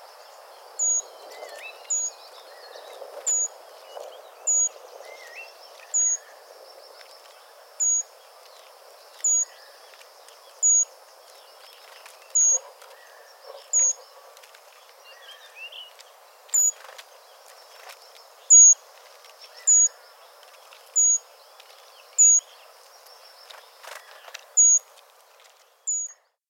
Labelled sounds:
Bar-tailed Treecreeper (Certhia himalayana)
- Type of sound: call